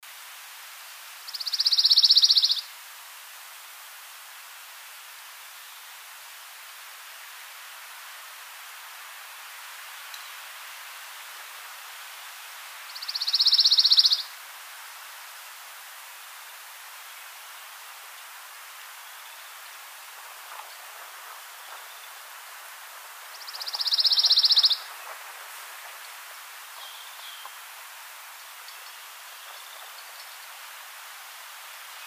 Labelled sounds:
Pine Warbler (Setophaga pinus)
- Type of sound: song
- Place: Morton Arboretum, DuPage County, Illinois, United States
- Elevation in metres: 220
- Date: 2016-05-15 09:12
- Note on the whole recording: Same individual as XC316728